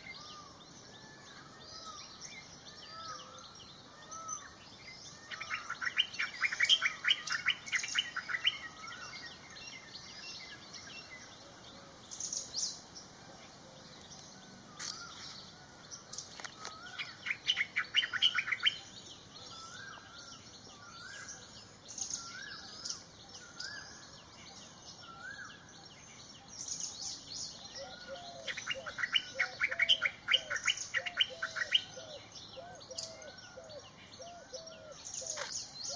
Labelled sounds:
White-browed Bulbul (Pycnonotus luteolus)
- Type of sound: call